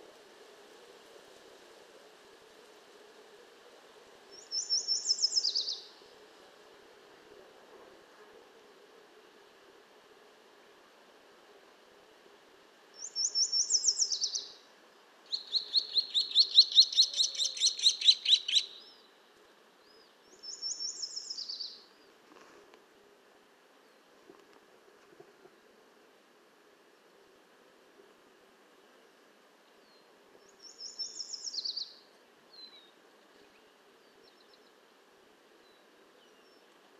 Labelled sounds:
Nuttall's Woodpecker (Dryobates nuttallii)